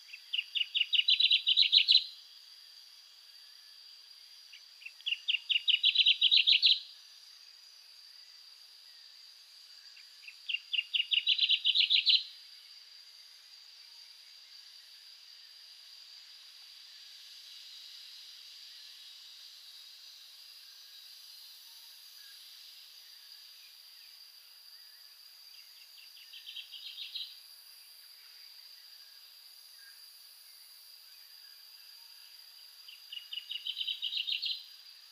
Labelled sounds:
Two-banded Warbler (Myiothlypis bivittata)
- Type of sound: song